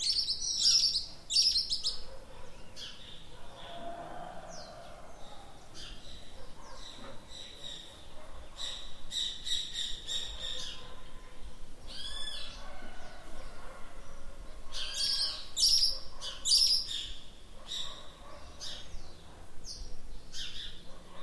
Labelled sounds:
Social Flycatcher (Myiozetetes similis)